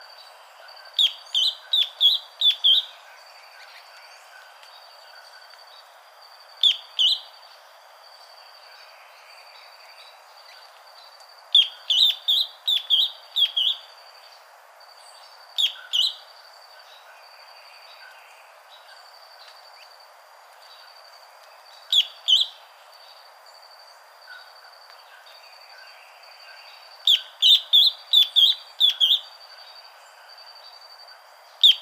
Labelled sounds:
Ferruginous Antbird (Drymophila ferruginea)
- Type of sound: song
- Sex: female, male
- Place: Mambucaba, Rio de Janeiro, Brazil
- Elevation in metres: 20
- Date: 2016-09-01 07:00